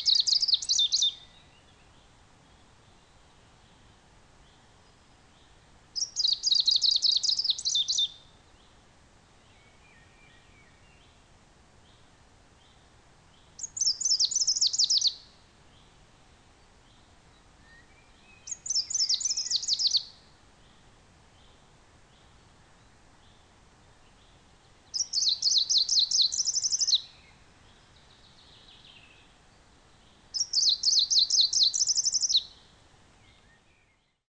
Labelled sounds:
Greenish Warbler (Phylloscopus trochiloides)
- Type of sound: song